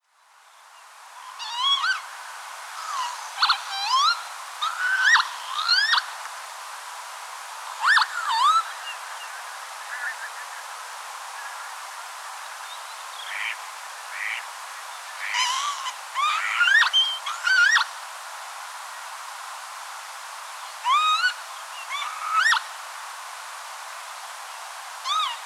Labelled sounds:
Northern Lapwing (Vanellus vanellus)
- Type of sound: call, song
- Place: Eidsbotn, Levanger, Nord-Trøndelag, Norway
- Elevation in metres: 0
- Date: 2015-05-01 07:30